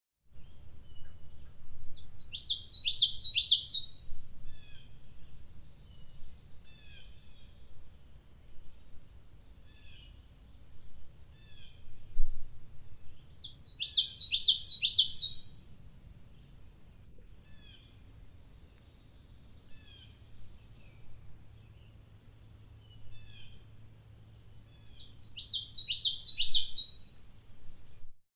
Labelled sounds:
Common Yellowthroat (Geothlypis trichas)
- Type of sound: song
- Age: adult
- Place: Milton, Regional Municipality of Halton, Ontario, Canada
- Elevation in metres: 320
- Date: 2020-07-19 08:30
- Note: Some light noise reduction applied